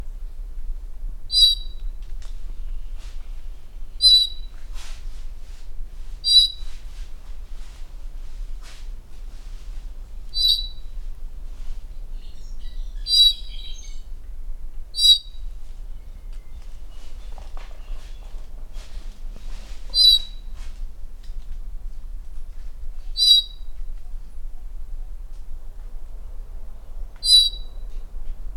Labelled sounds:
Brown-backed Solitaire (Myadestes occidentalis)
- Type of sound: call
- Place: near Tlanchinol, Hidalgo, Mexico
- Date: 2006-01-01 16:30